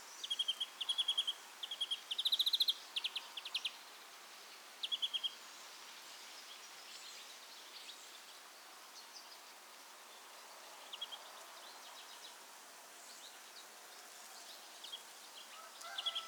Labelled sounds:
European Greenfinch (Chloris chloris)
- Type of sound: song